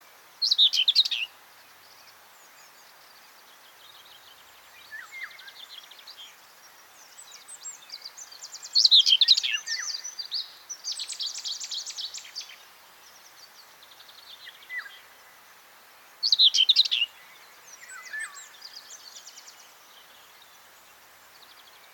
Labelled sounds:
Common Whitethroat (Curruca communis)
- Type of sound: song
- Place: Córdoba, Córdoba, Andalucía, Spain
- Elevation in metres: 130
- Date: 2018-05-05